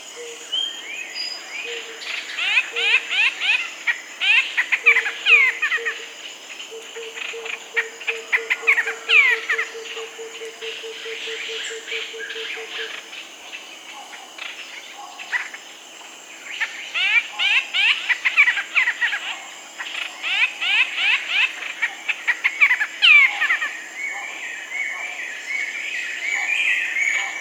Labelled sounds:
Grey-olive Greenbul (Phyllastrephus cerviniventris)
- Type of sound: song